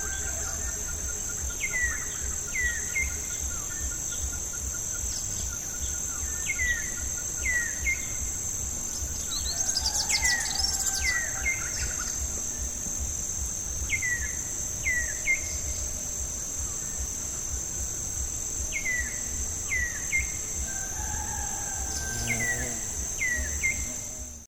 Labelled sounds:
African Emerald Cuckoo (Chrysococcyx cupreus)
- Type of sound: song